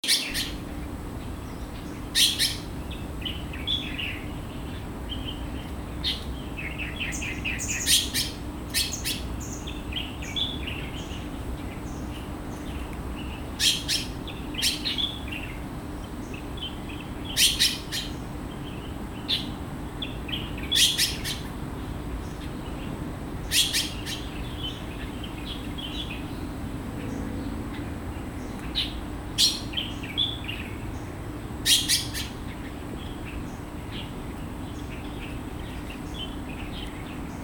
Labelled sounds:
Taiwan Blue Magpie (Urocissa caerulea)
- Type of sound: call
- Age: adult
- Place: Taiwan (near Taipei), Taipei City, Taiwan
- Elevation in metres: 10
- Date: 2020-11-15 07:44